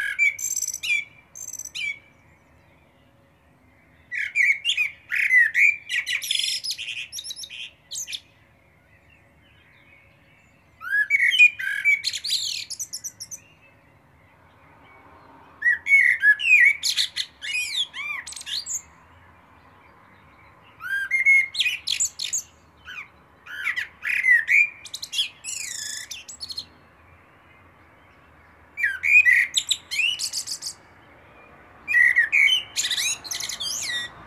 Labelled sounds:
Common Blackbird (Turdus merula)
- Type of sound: song